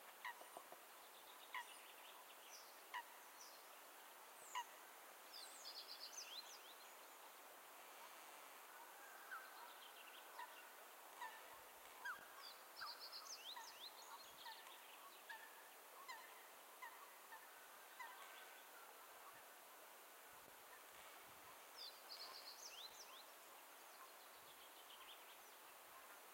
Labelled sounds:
Common Reed Bunting (Emberiza schoeniclus)
- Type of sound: song
- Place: Oltush, Malaryta District, Brest Region, Belarus
- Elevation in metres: 160
- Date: 2023-03-22 12:27